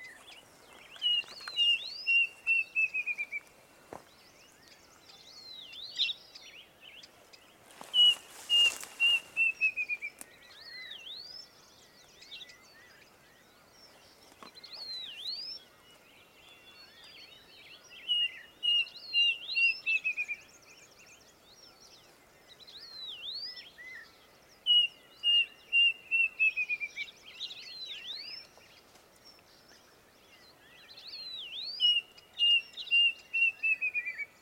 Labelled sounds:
Plaintive Cuckoo (Cacomantis merulinus)